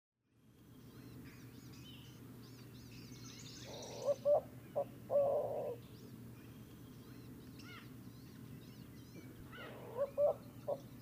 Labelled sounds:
White-winged Dove (Zenaida asiatica)
- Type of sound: song
- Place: Chisos Basin, Big Bend National Park, Brewster Co., Texas, United States
- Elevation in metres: 1100
- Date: 2011-06-18 08:10